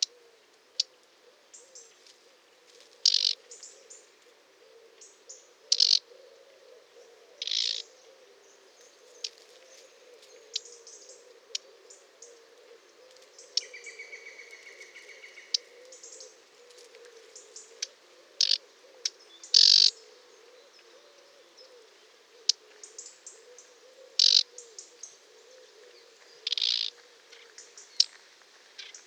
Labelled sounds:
Marsh Warbler (Acrocephalus palustris)